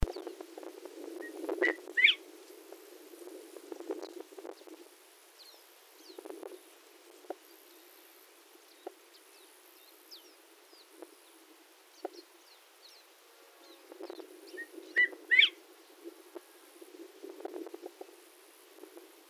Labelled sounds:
Crested Bobwhite (Colinus cristatus)
- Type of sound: song
- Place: Colombia, Valle del Cauca, Municipio de Andalucía, Corregimiento Campo Alegre, Finca Charco de Oro, Humedal La Bolsa
- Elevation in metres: 900
- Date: 2010-03-13 12:00